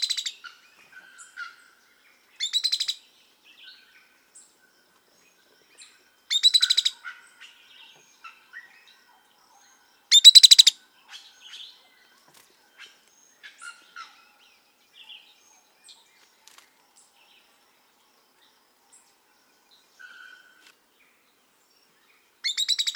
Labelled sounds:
Fork-tailed Tody-Tyrant (Hemitriccus furcatus)
- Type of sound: song